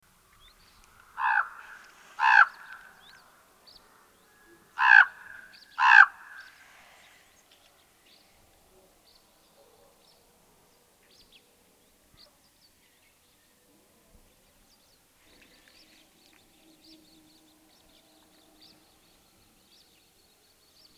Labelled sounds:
Fan-tailed Raven (Corvus rhipidurus)
- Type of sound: call
- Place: Gemessa Gedel, Ethiopia
- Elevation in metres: 3200
- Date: 2014-12-21 07:00
- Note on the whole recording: calls from a single bird flying over a tall escarpment